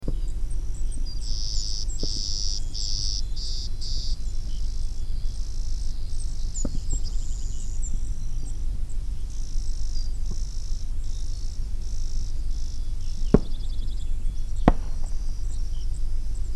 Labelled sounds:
Clay-colored Sparrow (Spizella pallida)
- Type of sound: song
- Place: Wood Buffalo (near Fort McMurray), Division No. 16, Alberta, Canada
- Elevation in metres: 260
- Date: 2013-06-01 04:00